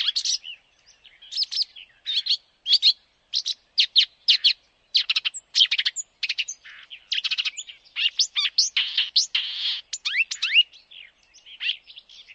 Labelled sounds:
Marsh Warbler (Acrocephalus palustris)